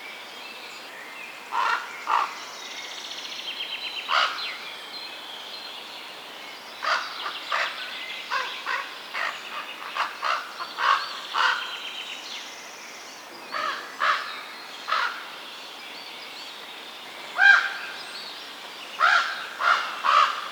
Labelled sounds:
Northern Raven (Corvus corax)
- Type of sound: call